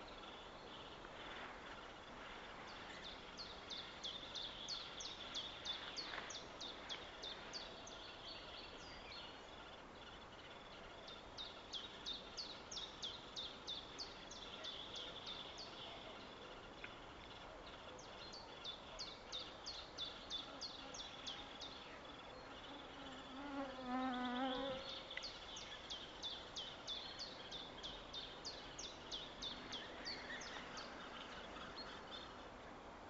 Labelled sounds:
Common Chiffchaff (Phylloscopus collybita)
- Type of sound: song